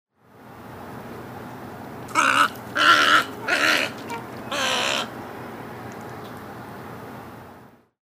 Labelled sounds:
Tricolored Heron (Egretta tricolor)
- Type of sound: flight call
- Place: South Padre Is, Birding and Nature Center, Cameron County, Texas, United States
- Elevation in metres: 0
- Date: 2017-12-14 15:40
- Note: adult